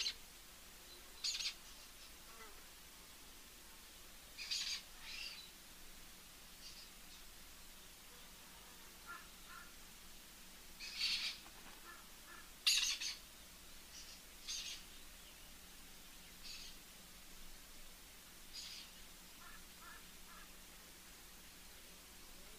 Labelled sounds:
Lesser Kestrel (Falco naumanni)